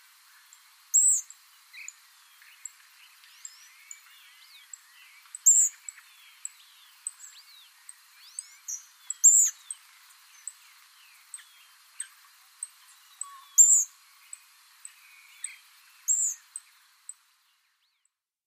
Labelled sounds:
Variegated Flycatcher (Empidonomus varius)
- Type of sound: call
- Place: Caraca Monastery, Minas Gerais, Brazil
- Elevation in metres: 800
- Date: 2016-09-23 17:00